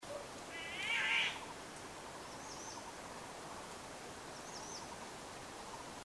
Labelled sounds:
Maroon Oriole (Oriolus traillii)
- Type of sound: call
- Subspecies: ardens
- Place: Fuyuan Forest Park, Hualien County, Taiwan
- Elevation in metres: 350
- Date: 2012-03-29 11:20